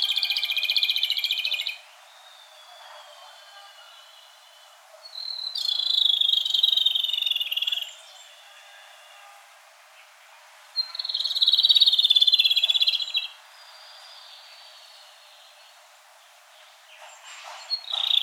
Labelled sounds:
Rufous-tailed Robin (Larvivora sibilans)
- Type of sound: song